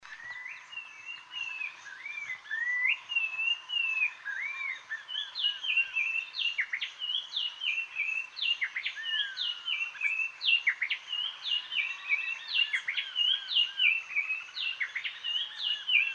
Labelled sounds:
Oriole Warbler (Hypergerus atriceps)
- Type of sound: song
- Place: Brufut, Kombo North, West Coast Region, Gambia
- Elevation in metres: 10
- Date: 2018-06-18 08:45